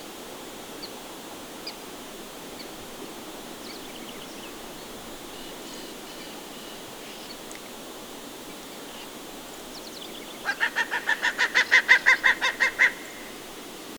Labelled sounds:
Black-chested Buzzard-Eagle (Geranoaetus melanoleucus)
- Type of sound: song